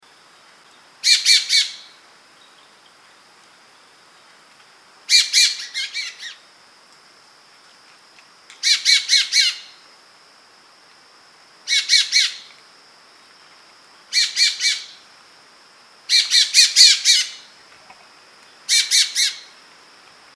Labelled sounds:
Silvery-throated Jay (Cyanolyca argentigula)
- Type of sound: call
- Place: Savegre Valley, Cerro de la Muerte, San José, Costa Rica
- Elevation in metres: 2400
- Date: 2019-02-15